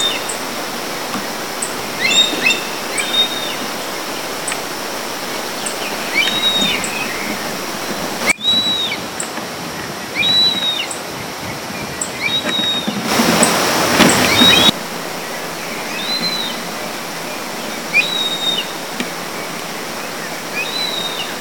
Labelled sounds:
Philippine Hawk-Eagle (Nisaetus philippensis)
- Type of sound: song